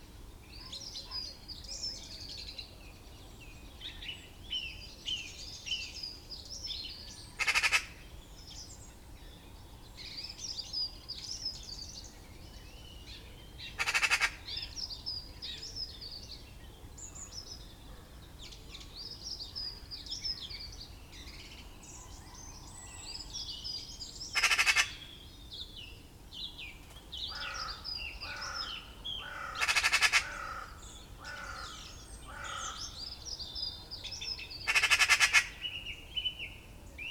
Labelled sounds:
Eurasian Magpie (Pica pica)
- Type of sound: call